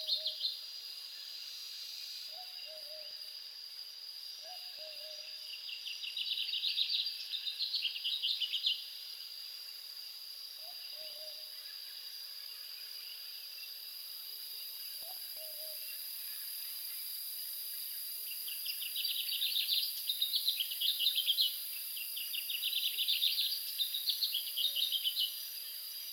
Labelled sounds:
Two-banded Warbler (Myiothlypis bivittata)